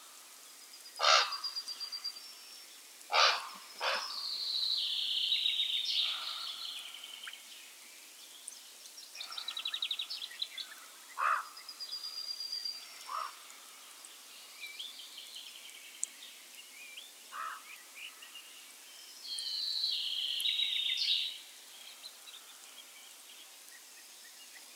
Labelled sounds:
Northern Raven (Corvus corax)
- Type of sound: call